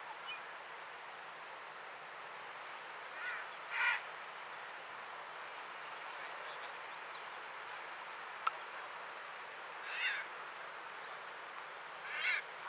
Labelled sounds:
Caspian Tern (Hydroprogne caspia)